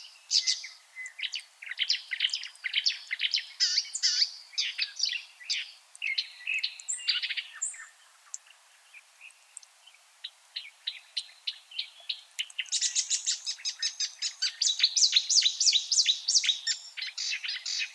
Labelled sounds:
Marsh Warbler (Acrocephalus palustris)
- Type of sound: song